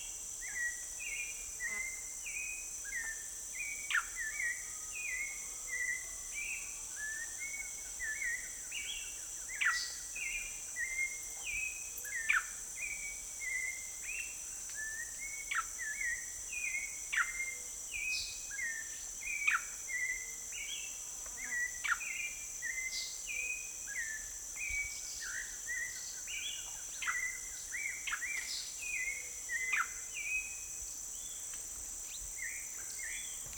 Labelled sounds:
Hauxwell's Thrush (Turdus hauxwelli)
- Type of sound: song